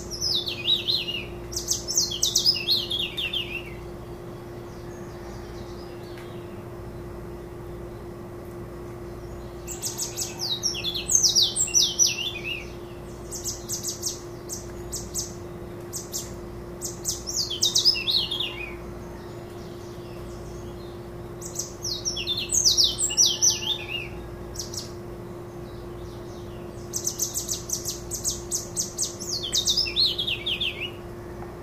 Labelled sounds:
Mangrove Warbler (Setophaga petechia)
- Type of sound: song